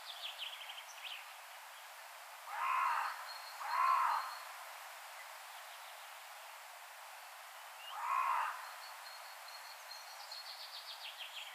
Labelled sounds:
Carrion Crow (Corvus corone)
- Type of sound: call